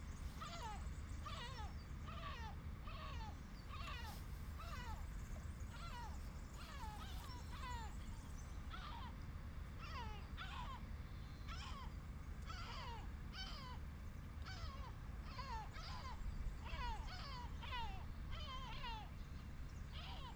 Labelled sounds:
Yellow-legged Gull (Larus michahellis)
- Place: Parc Natural del Delta de l'Ebre (near Camarles), Tarragona, Catalonia, Spain
- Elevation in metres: 0
- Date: 2023-02-16 11:30